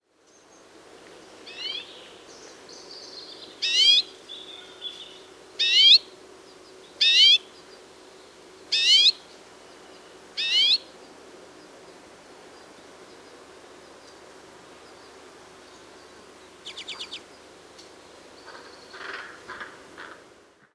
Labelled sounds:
Common Redpoll (Acanthis flammea)
- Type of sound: call
- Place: Holm, Sømna, Nordland, Norway
- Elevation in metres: 20
- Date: 2021-06-05 15:10